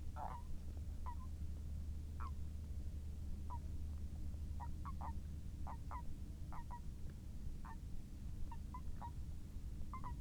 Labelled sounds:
Common Toad (Bufo bufo)
- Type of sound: advertisement call